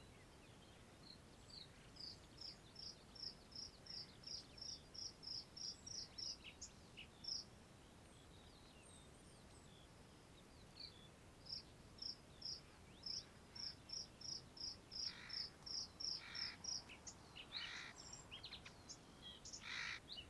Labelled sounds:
Bluethroat (Luscinia svecica)
- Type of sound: song